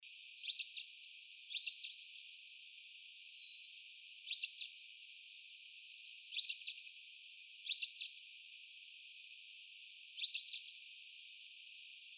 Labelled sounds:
Sulphur-bellied Flycatcher (Myiodynastes luteiventris)
- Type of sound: begging call
- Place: Portal, Arizona, United States
- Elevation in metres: 1400
- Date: 2011-08-25 15:51